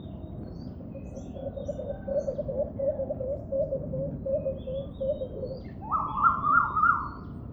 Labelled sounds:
Red Collared Dove (Streptopelia tranquebarica)
- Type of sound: song
- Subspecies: humilis
- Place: Ko Kret (near Tambon Ko Kret), Amphoe Pak Kret, Chang Wat Nonthaburi, Thailand
- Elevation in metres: 0
- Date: 2023-12-06 14:51